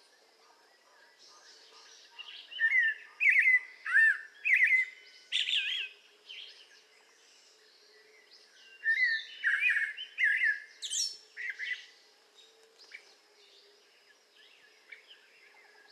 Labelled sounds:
Rufous-backed Thrush (Turdus rufopalliatus)
- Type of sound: song